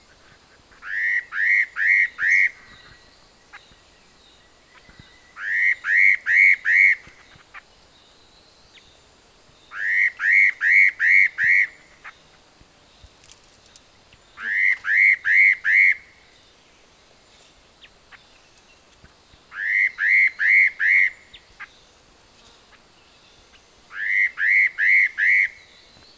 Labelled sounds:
Spot-breasted Parrotbill (Paradoxornis guttaticollis)
- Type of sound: call
- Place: Doi Lang West Slope, Doi Pha Hom Pok National Park, Fang, Chiang Mai, Thailand
- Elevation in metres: 1700
- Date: 2014-02-26 15:30
- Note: One in tall grasses on open evergreen slope at 1650m